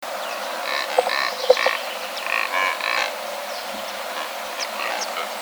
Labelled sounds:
Neotropic Cormorant (Nannopterum brasilianum)
- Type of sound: call
- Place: Piracicaba, São Paulo, Brazil
- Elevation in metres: 500
- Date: 2016-08-22 08:30